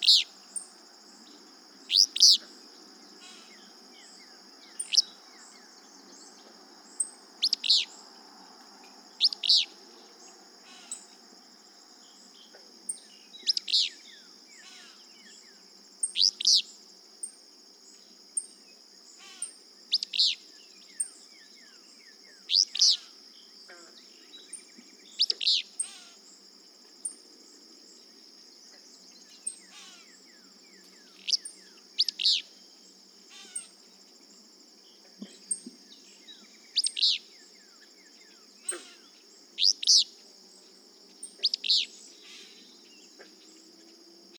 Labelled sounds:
Willow Flycatcher (Empidonax traillii)
- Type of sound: song